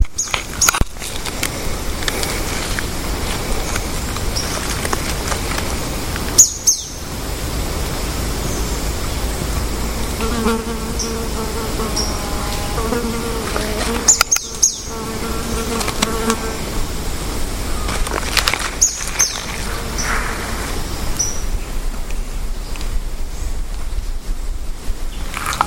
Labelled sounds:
Whiskered Myiobius (Myiobius barbatus)
- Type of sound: call
- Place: Brazil Timbaúba, Pernambuco, Brazil
- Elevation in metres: 440
- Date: 2012-04-15 12:40